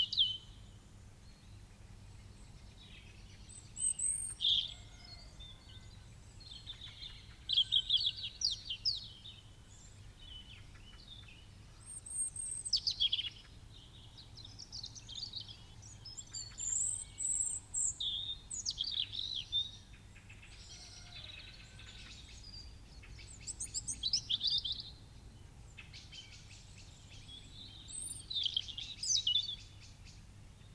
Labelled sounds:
European Robin (Erithacus rubecula)